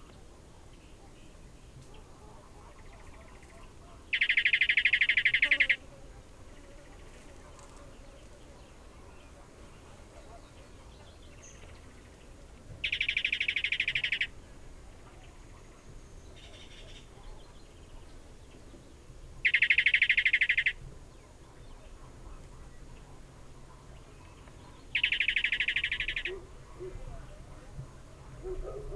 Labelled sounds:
Mangrove Vireo (Vireo pallens)
- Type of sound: call